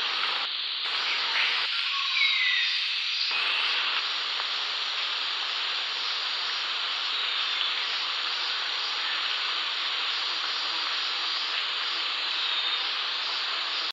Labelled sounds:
Semicollared Puffbird (Malacoptila semicincta)
- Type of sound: call